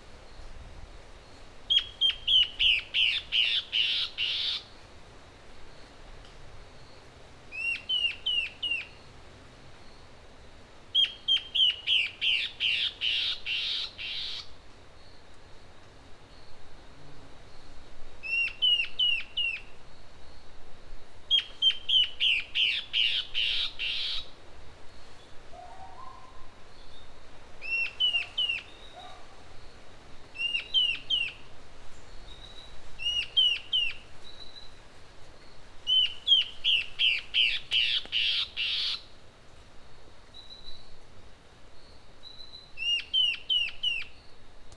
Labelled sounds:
Guianan Warbling Antbird (Hypocnemis cantator)
- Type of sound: song